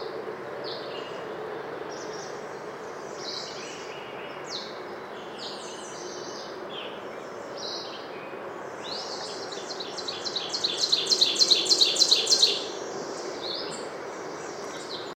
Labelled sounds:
Ovenbird (Seiurus aurocapilla)
- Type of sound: song